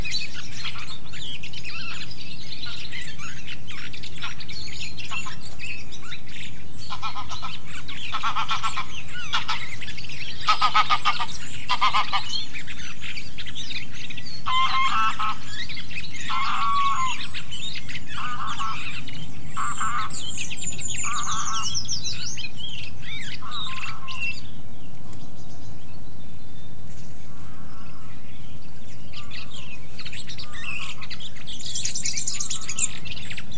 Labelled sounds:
Greylag Goose (Anser anser)
- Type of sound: flight call
- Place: Ireland, Cork, County Cork
- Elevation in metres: 70
- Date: 2021-03-05 8:00